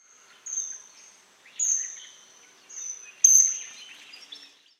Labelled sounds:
Azure Kingfisher (Ceyx azureus)
- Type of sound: flight call
- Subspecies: azureus
- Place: Genowlan Rd, Glen Alice, New South Wales, Australia
- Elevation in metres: 320
- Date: 2014-11-04 07:30